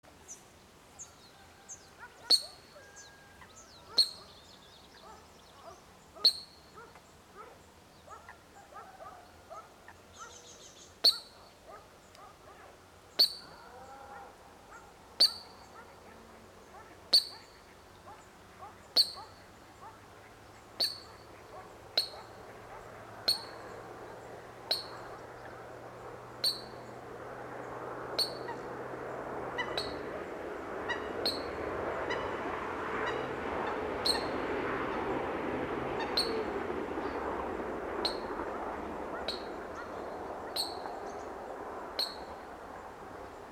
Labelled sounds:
Eurasian Coot (Fulica atra)
- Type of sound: alarm call
- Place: Kozlovskiy rayon, Chuvashia, Russian Federation
- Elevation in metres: 50
- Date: 2015-07-18 07:30